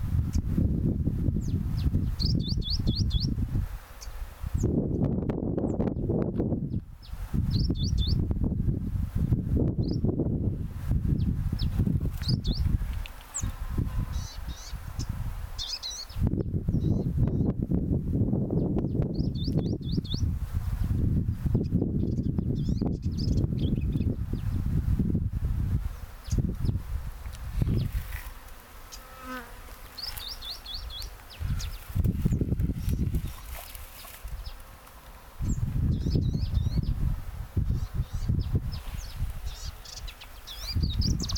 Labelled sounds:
Dusky Sunbird (Cinnyris fuscus)
- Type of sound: call